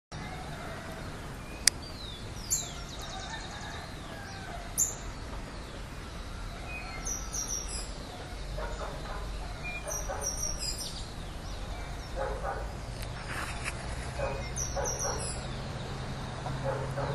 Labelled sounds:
Black-and-white Seedeater (Sporophila luctuosa)
- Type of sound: call
- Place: Andes, Choachí, Cundinamarca, Colombia
- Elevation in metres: 1900
- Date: 2019-08-31 10:30